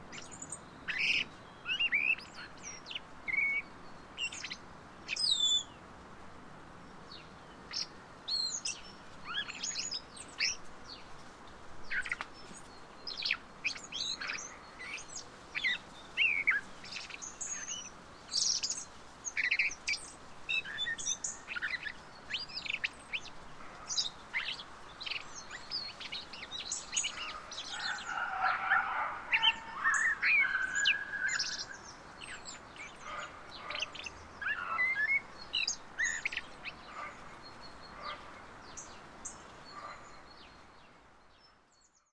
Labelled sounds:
Common Blackbird (Turdus merula)
- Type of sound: subsong